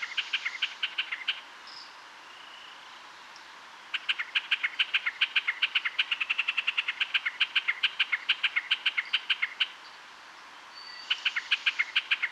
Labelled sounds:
Stripe-faced Greenbul (Arizelocichla striifacies)
- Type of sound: song